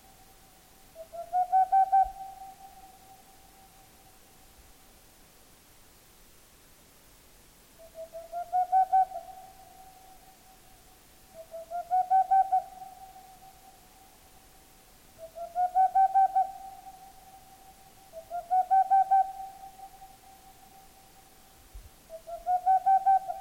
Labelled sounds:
Boreal Owl (Aegolius funereus)
- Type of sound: song